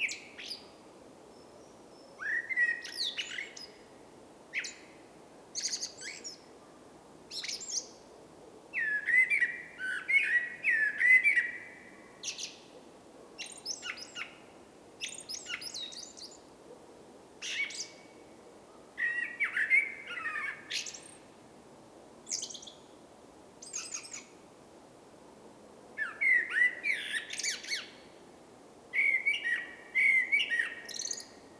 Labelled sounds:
Common Blackbird (Turdus merula)
- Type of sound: song